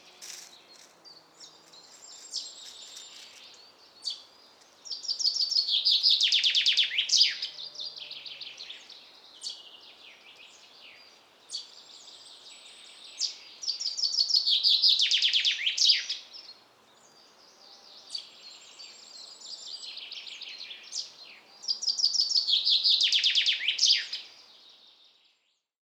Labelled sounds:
Common Chaffinch (Fringilla coelebs)
- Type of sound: song